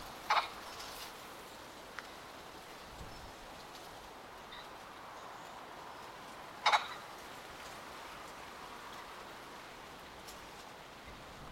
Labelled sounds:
Common Pheasant (Phasianus colchicus)
- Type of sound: call